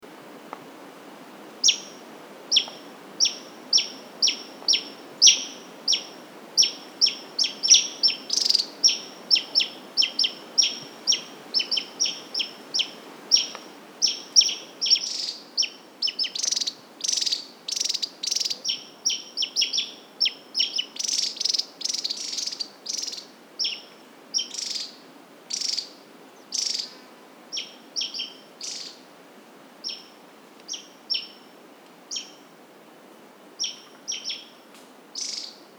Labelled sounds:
Javan Tesia (Tesia superciliaris)
- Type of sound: call
- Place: Java; Cibodas, above the waterfall, Indonesia
- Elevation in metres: 1800
- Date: 2012-11-05 12:23